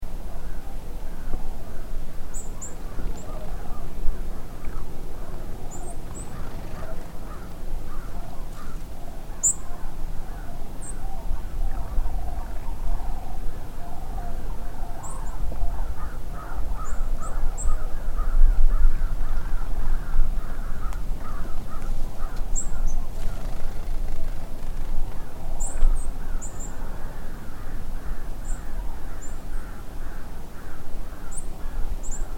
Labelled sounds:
White-crowned Sparrow (Zonotrichia leucophrys)
- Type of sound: call
- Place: Bosque del Apache WR, Socorro County, New Mexico, United States
- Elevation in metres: 1400
- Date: 2013-12-31 08:50
- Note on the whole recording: Cluster of about 20 individuals moving through and perching on brush along drainage canal adjacent to woodland. Signal amplified several dB